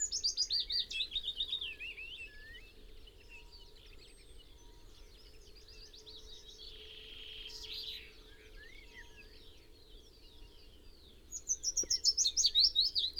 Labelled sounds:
Eurasian Bullfinch (Pyrrhula pyrrhula)
- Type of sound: call